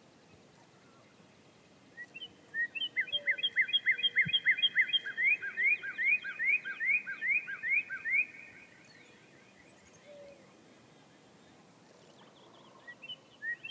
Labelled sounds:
Northern Cardinal (Cardinalis cardinalis)
- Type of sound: song